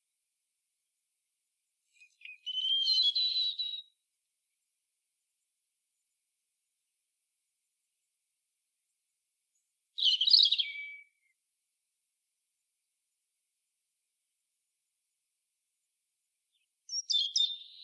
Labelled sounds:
European Robin (Erithacus rubecula)
- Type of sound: song